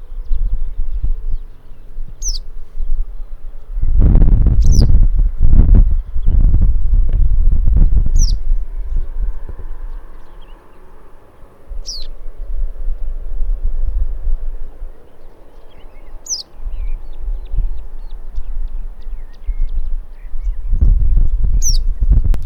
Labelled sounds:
Western Yellow Wagtail (Motacilla flava)
- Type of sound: call